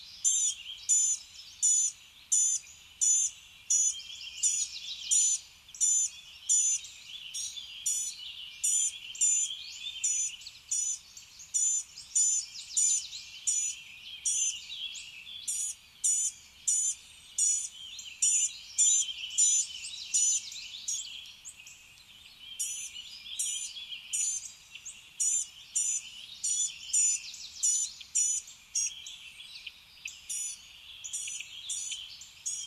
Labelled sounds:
Blue-grey Gnatcatcher (Polioptila caerulea)
- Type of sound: song